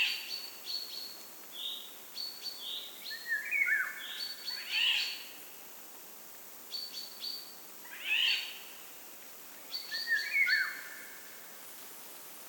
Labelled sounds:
Eurasian Golden Oriole (Oriolus oriolus)